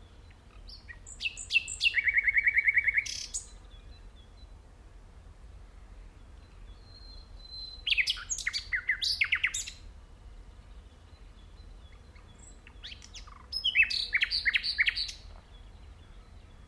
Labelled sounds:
Common Nightingale (Luscinia megarhynchos)
- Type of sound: song